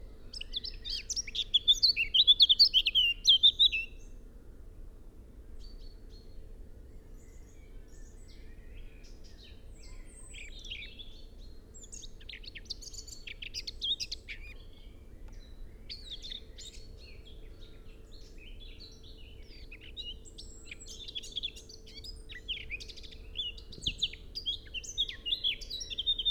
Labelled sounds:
Eurasian Blackcap (Sylvia atricapilla)
- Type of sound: song
- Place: Ryedale District (near West Heslerton), North Yorkshire, England, United Kingdom
- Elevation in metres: 170
- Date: 2015-04-21 08:04